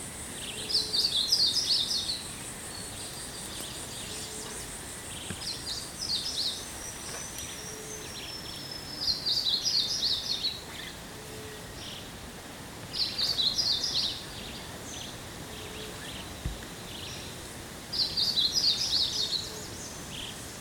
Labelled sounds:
Blackish-blue Seedeater (Amaurospiza moesta)
- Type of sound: song